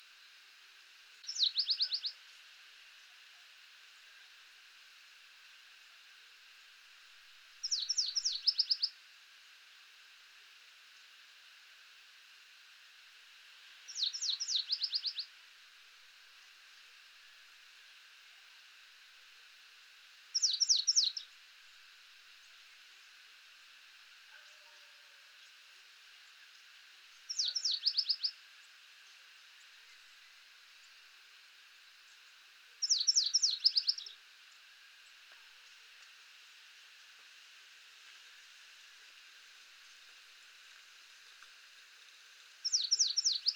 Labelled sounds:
Yellow-eyed Junco (Junco phaeonotus)
- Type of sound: song
- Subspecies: phaeonotus
- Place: Magdalena Contreras (near Ciudad de México), Ciudad de México, Mexico
- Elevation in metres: 2600
- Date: 2023-02-07 07:25